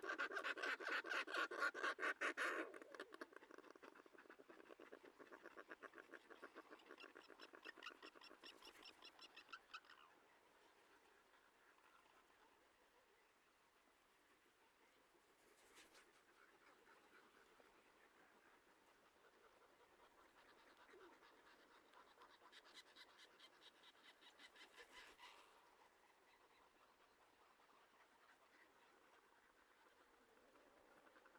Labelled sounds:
Antarctic Petrel (Thalassoica antarctica)